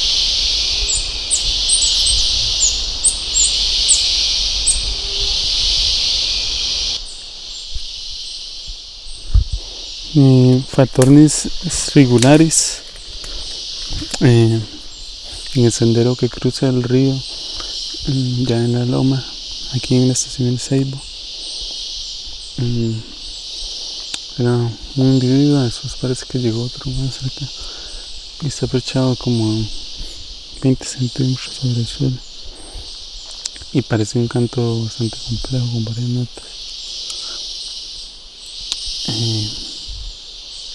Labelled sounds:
Stripe-throated Hermit (Phaethornis striigularis)
- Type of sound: song